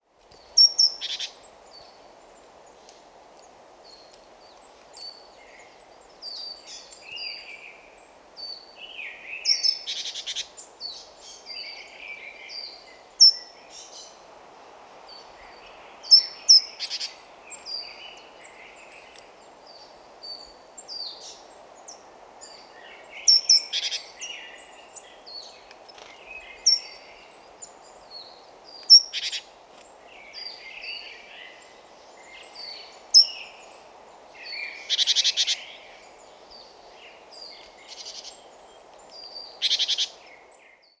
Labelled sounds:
Great Tit (Parus major)
- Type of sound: alarm call
- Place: Pozantı, Adana, Turkey
- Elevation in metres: 1700
- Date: 2020-12-19 09:40